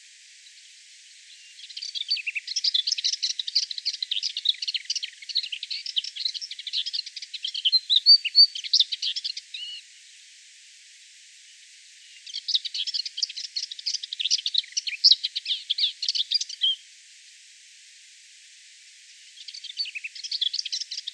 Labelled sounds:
Eastern Subalpine Warbler (Curruca cantillans)
- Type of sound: song